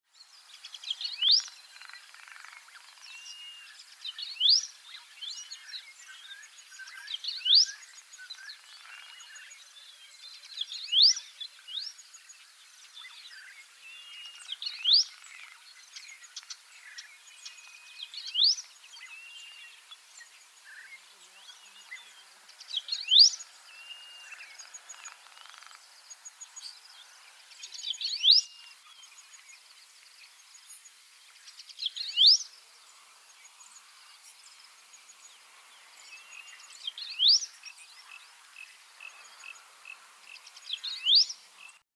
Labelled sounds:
Flappet Lark (Mirafra rufocinnamomea)
- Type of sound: song
- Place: East part of Queen Elizabeth National Park, Uganda
- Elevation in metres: 950
- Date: 2015-03-04 07:09
- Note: One individual singing from a small bush. Habitat: accacia savanna, grassland